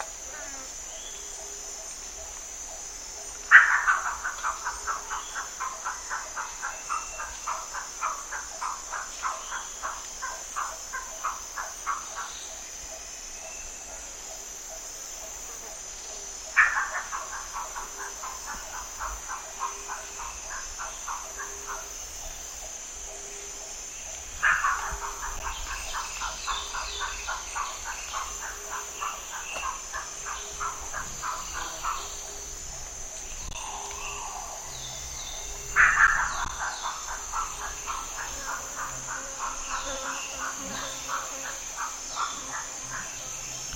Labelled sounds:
Malayan Peacock-Pheasant (Polyplectron malacense)
- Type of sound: song